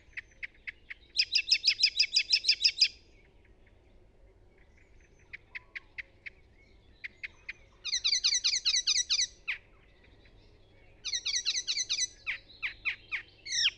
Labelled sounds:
Icterine Warbler (Hippolais icterina)